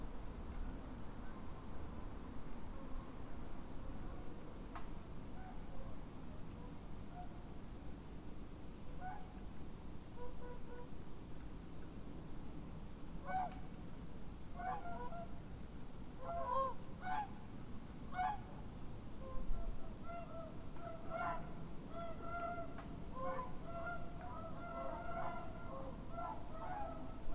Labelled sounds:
Whooper Swan (Cygnus cygnus)
- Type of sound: flight call, nocturnal flight call
- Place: Great Britain (near Skelmanthorpe), West Yorkshire, England, United Kingdom
- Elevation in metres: 160
- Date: 2021-04-10 22:49